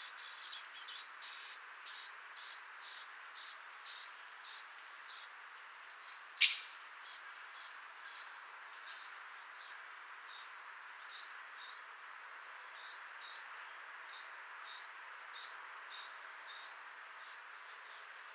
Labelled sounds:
Common Cuckoo (Cuculus canorus)
- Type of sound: begging call